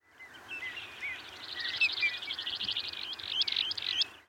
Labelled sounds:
Broad-billed Sandpiper (Calidris falcinellus)
- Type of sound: song
- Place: Ammarnas, Swedish Lapland, Sweden
- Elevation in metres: 420
- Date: 2020-05-31 23:00